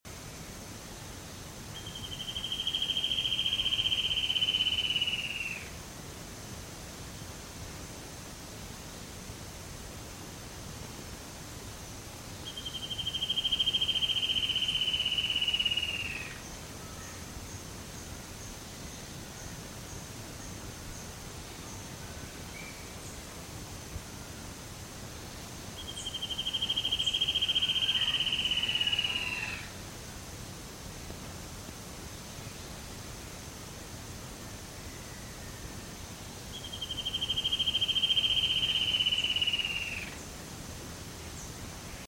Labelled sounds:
White-browed Antbird (Myrmoborus leucophrys)
- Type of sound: song
- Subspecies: angustirostris
- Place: Rio Grande, Sierra de Imataca, Bolívar, Venezuela
- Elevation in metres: 290
- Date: 1984-04-19